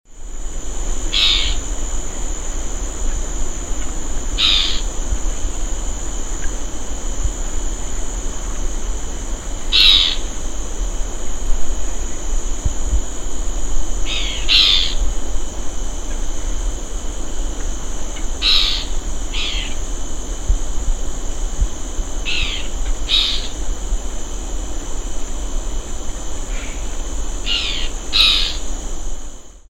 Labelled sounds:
Riparian Antbird (Cercomacroides fuscicauda)
- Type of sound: call
- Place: Amazonia Lodge, Alto Madre de Dios, Peru
- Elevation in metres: 550
- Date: 2009-06-23 14:55
- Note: Pair after playback